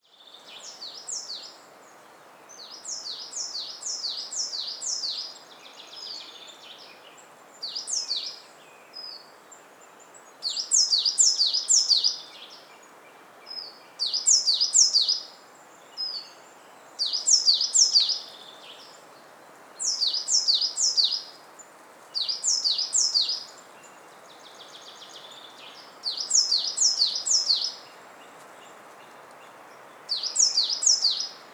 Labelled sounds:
Coal Tit (Periparus ater)
- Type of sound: song
- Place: Arrondissement de Limoux (near Sainte-Colombe-sur-Guette), Aude, Occitanie, France
- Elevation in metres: 1500
- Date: 2021-05-09 08:30
- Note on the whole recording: High_pass filtered (1000Hz, 6dB). d100 + em272 stereo clippy